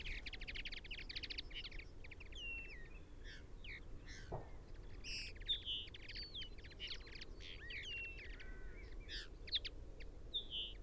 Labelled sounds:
Common Linnet (Linaria cannabina)
- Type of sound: call, flight call, song
- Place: Ryedale District (near West Lutton), North Yorkshire, England, United Kingdom
- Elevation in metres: 100
- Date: 2016-05-01 08:21
- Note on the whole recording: Linnet song and calls ... not filtered ... parabolic ... background noise